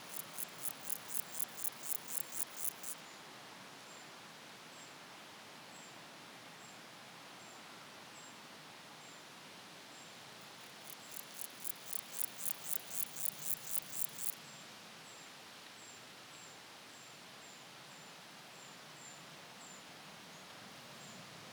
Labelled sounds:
Meadow Grasshopper (Pseudochorthippus parallelus)
- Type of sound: calling song